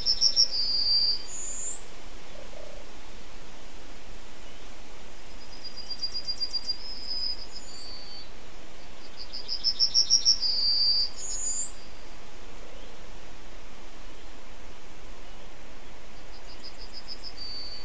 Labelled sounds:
Yellowhammer (Emberiza citrinella)
- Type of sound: song